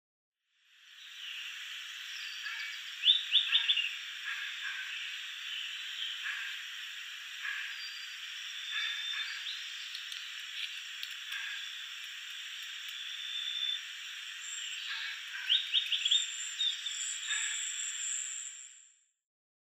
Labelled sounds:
Sooty-headed Tyrannulet (Phyllomyias griseiceps)
- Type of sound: song
- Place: Reserva Natural La Carpintería, Ibagué - Tolima, Colombia
- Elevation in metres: 1500
- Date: 2017-07-19 14:45